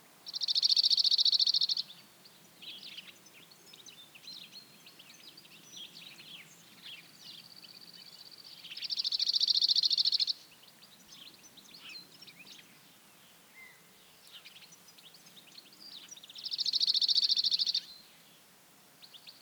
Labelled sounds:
Cirl Bunting (Emberiza cirlus)
- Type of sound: song